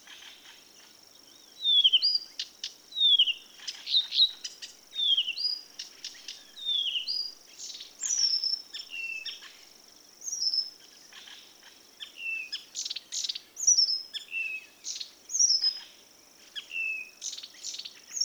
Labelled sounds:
Blyth's Reed Warbler (Acrocephalus dumetorum)